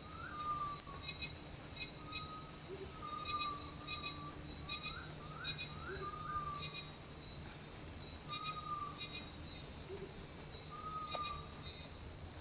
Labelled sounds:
Tawny-faced Quail (Rhynchortyx cinctus)
- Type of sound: song